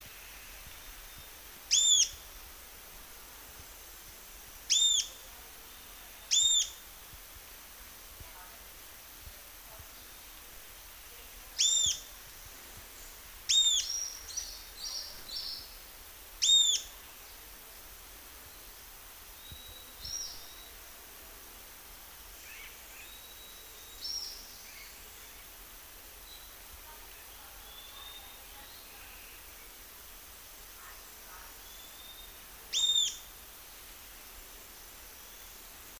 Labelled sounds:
Grey-crowned Flatbill (Tolmomyias poliocephalus)
- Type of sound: song
- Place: União Biological Reserve, Casimiro de Abreu / Rio das Ostras, Rio de Janeiro, Brazil
- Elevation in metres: 50
- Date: 2014-07-03 11:40